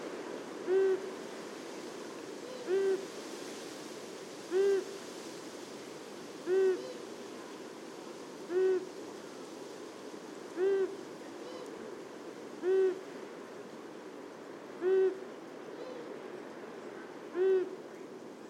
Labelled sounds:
Long-eared Owl (Asio otus)
- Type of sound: call
- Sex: female, male
- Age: adult
- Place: Wageningen, Wageningen, Gelderland, Netherlands
- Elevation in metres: 10
- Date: 2020-03-31 21:00
- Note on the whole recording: Recording filtered at 300 Hz. Female (higher pitch) in nest (old Magpie nest); Male in tree 15 m from the female. Recording extracted from a longer recording (15 min) where the two birds perform courtship flights with noisy wing clapping or call from perches